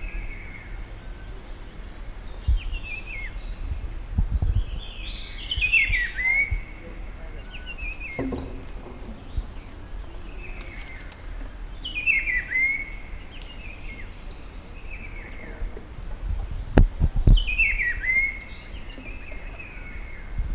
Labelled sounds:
Black-billed Peppershrike (Cyclarhis nigrirostris)